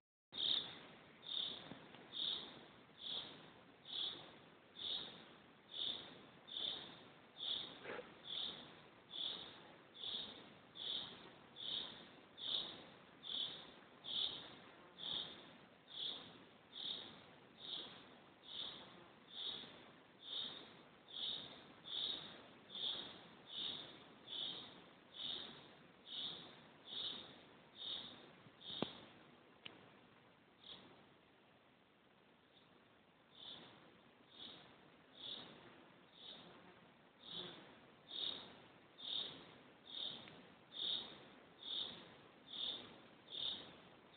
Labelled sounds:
Common Chaffinch (Fringilla coelebs)
- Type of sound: call
- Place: Říčky v Orlických horách, Rychnov nad Kněžnou District, Hradec Králové Region, Czech Republic
- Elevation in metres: 800
- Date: 2016-07-21 15:00